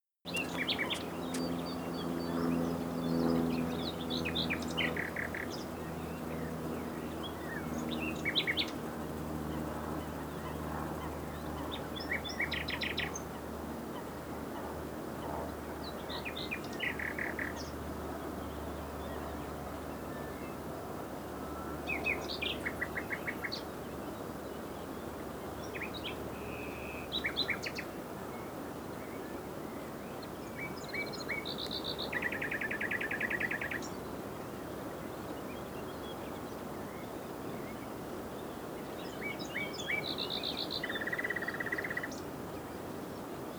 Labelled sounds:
Common Nightingale (Luscinia megarhynchos)
- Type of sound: song
- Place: Voujeaucourt, Doubs, Franche-Comté, France
- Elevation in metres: 300
- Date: 2015-05-10 15:48